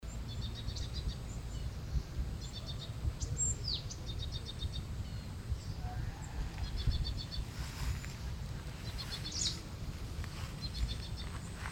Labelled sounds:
Ashy Prinia (Prinia socialis)
- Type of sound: call
- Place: Mhadei Wildlife Sanctuary (near Surla), North Goa, Goa, India
- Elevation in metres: 750
- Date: 2014-12-26 11:00